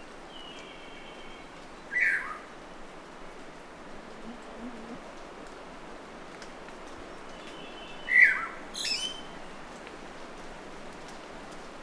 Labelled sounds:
Amami Thrush (Zoothera major)
- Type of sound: song